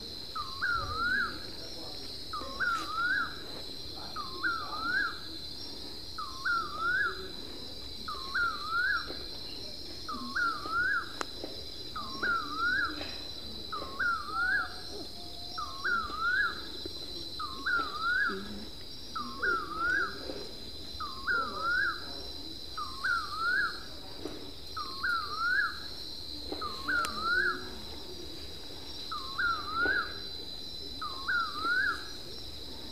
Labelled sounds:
Silky-tailed Nightjar (Antrostomus sericocaudatus)
- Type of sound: song
- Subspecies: sericocaudatus
- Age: adult
- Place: Itapoá, Santa Catarina - Reserva Volta Velha, Brazil
- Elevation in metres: 10
- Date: 2022-09-24 18:30
- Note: Common in the region